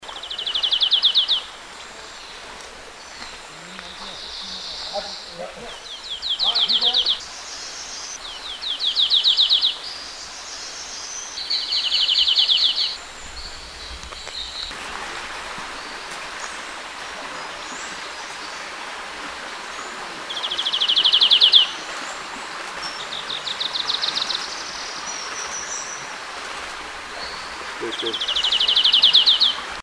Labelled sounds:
Rand's Warbler (Randia pseudozosterops)
- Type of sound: song
- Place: Mantadia National Park, Moramanga, Toamasina, Madagascar
- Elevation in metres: 950
- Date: 2013-12-17 06:30